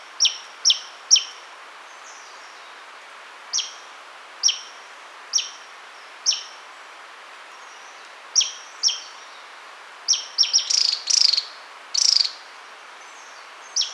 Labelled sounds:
Javan Tesia (Tesia superciliaris)